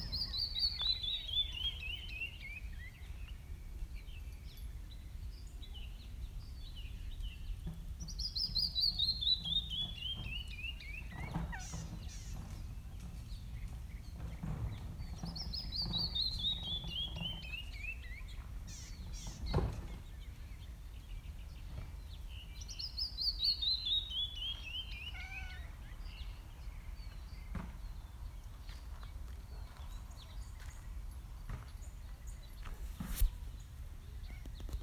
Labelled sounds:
Canyon Wren (Catherpes mexicanus)
- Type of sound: song